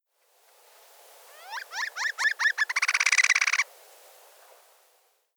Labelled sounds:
Andean Flicker (Colaptes rupicola)
- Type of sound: alarm call, call
- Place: Parinacota, XV Region, Chile
- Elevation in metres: 4400
- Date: 2019-08-03 08:00